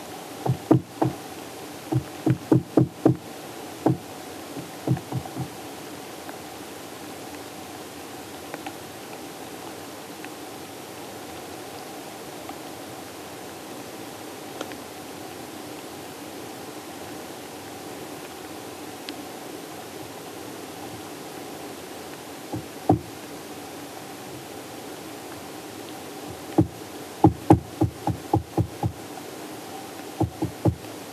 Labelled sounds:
Black Woodpecker (Dryocopus martius)
- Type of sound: drumming